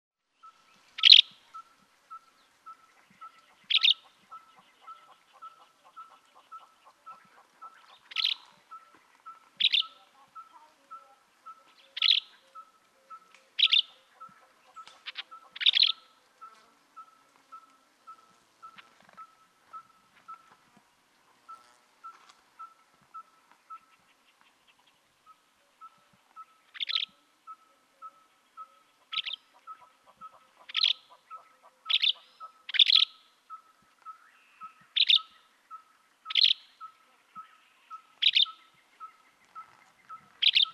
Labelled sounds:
Brown-tailed Rock Chat (Oenanthe scotocerca)
- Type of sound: call, song
- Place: Sof Omar, Ethiopia
- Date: 2015-12-11 10:00